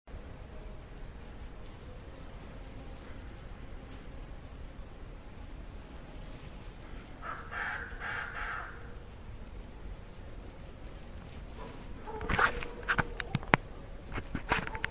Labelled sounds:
Koklass Pheasant (Pucrasia macrolopha)
- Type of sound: call
- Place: Sarahan, Shimla, Himachal Pradesh, India
- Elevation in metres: 2200
- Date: 2013-01-09 06:30